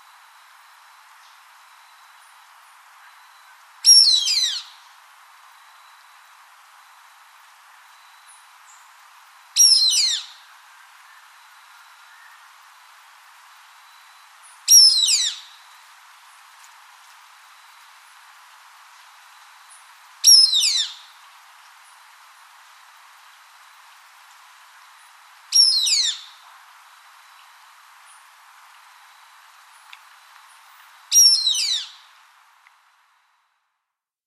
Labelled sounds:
White-rumped Hawk (Parabuteo leucorrhous)
- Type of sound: call